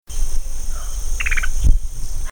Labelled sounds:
Rusty-fronted Tody-Flycatcher (Poecilotriccus latirostris)
- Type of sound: song
- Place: Pilcopata, Manu Road, Cusco, Peru
- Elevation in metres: 500
- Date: 2003-08-31 16:00